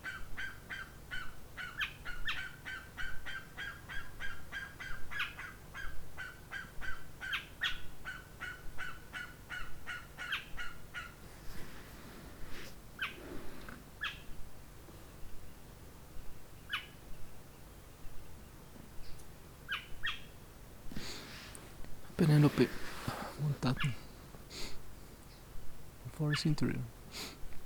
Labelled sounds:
Andean Guan (Penelope montagnii)